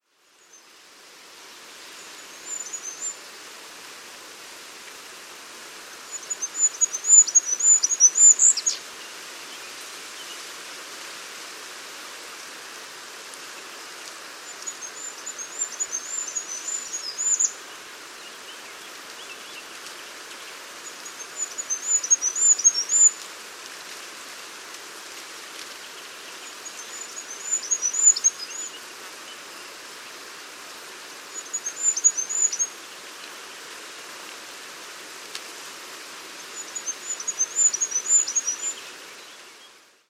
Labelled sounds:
Goldcrest (Regulus regulus)
- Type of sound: song
- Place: Chartreuse mountains, France
- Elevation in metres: 1350
- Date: 2000-02-07 08:00